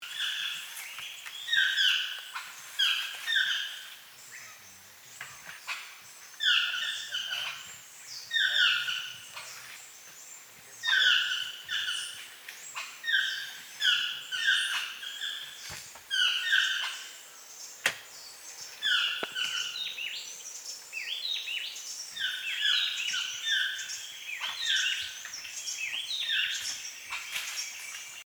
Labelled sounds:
Yellow-throated Toucan (Ramphastos ambiguus)
- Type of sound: call
- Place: Manaure, Cesar, Colombia
- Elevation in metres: 2300
- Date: 2019-10-25 09:00
- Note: About 100m away in cloud forest. Numerous individuals